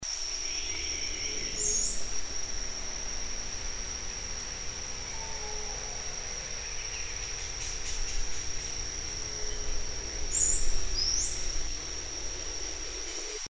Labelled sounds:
Hook-billed Hermit (Glaucis dohrnii)
- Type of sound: flight call
- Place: Camacan, Bahia, Brazil
- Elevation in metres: 190
- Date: 2020-08-03 08:30